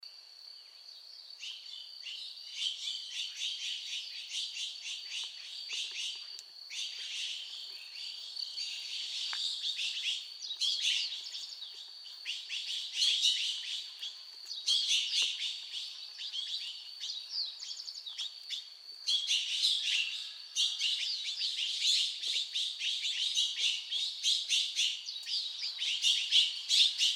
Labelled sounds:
Mexican Jay (Aphelocoma wollweberi)
- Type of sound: call
- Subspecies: wollweberi
- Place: Mesa El Campanero, Yécora, Sonora, Mexico
- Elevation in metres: 1900
- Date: 2018-07-30 05:15